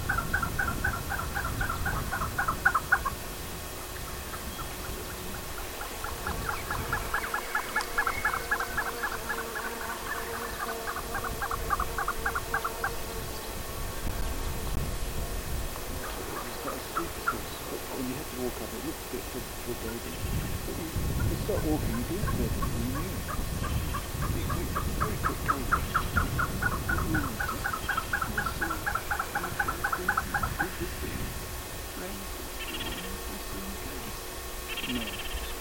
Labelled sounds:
Przevalski's Partridge (Alectoris magna)
- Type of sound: song